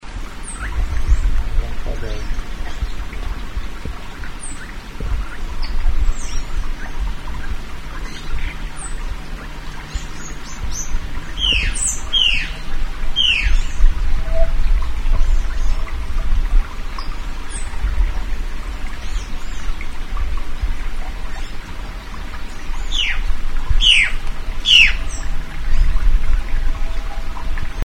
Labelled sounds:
Violaceous Jay (Cyanocorax violaceus)
- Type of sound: song
- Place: FARALLON DE MEDINA, Colombia
- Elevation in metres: 1700
- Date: 2009-09-15 08:00